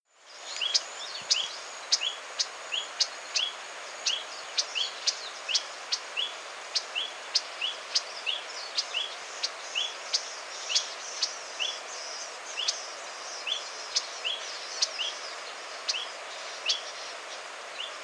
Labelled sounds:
Black-winged Red Bishop (Euplectes hordeaceus)
- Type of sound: call, song
- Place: Cultivated lands at edge of Rusitu Forest, adjacent to Rusitu River, nr Chipinge, Manica Province, Zimbabwe
- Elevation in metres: 380
- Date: 1993-01-12 08:45